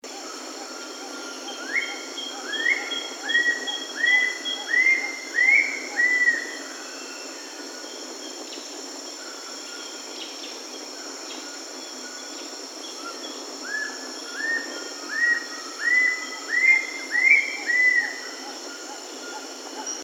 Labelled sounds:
White-eyed Attila (Attila bolivianus)
- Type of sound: song
- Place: Carauari, State of Amazonas, Brazil
- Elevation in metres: 100
- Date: 2014-11-18 08:00